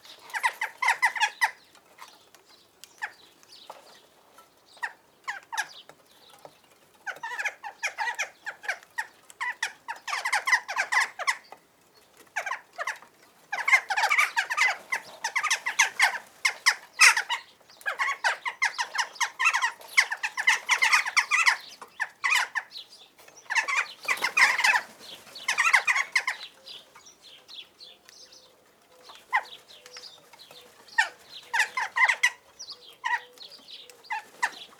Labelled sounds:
Western Jackdaw (Coloeus monedula)